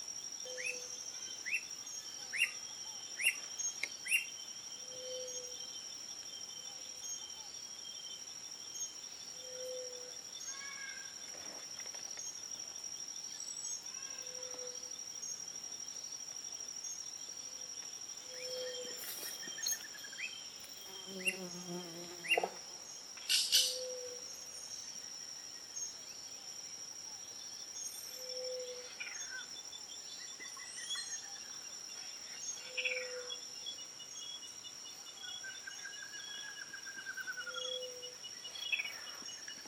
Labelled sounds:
Squirrel Cuckoo (Piaya cayana)
- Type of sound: flight call, song
- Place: Porto Franco, Maranhão Ecopousada Brasil, Brazil
- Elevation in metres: 280
- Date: 2022-12-07 7:42